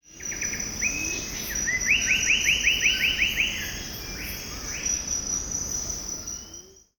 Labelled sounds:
Golden Monarch (Carterornis chrysomela)
- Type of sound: song
- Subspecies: melanonotus
- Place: Kota Waisai, Kabupaten Raja Ampat, Papua Barat, Indonesia
- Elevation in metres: 30
- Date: 2019-08-27 07:00